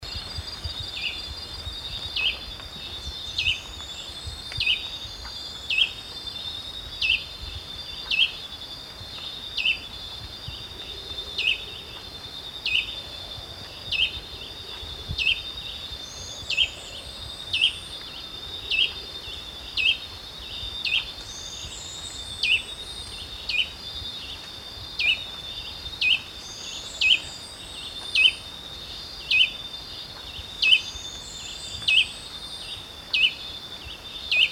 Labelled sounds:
Olive-chested Flycatcher (Myiophobus cryptoxanthus)
- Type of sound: dawn song
- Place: Zamora-Chinchipe: 'Cabañas Yankuam' 2 km S Las Orchideas, Nangaritza Valley, Ecuador
- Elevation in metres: 890
- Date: 2007-04-01 05:55